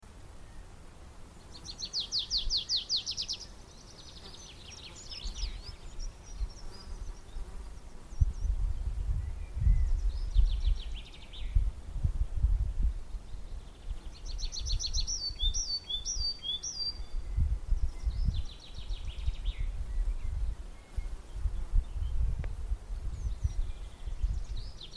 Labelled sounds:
Tree Pipit (Anthus trivialis)
- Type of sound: song
- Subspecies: trivialis
- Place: Jura Mountains, Ain, France
- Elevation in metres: 1450
- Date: 2010-06-27 10:15